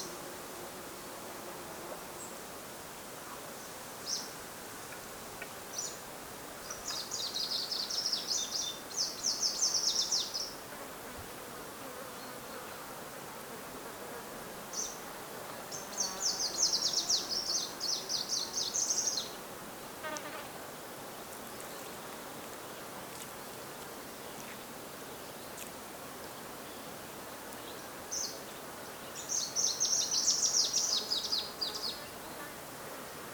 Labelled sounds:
Greenish Warbler (Phylloscopus trochiloides)